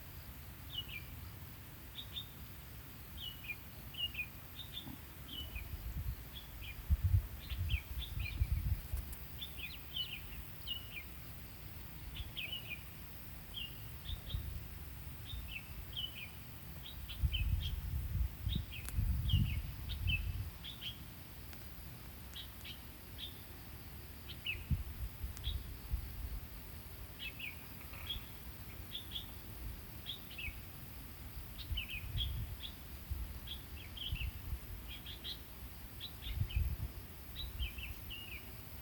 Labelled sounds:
Sooty-headed Bulbul (Pycnonotus aurigaster)
- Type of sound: call
- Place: Haikou, Hainan, China
- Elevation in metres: 20
- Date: 2023-11-19 13:00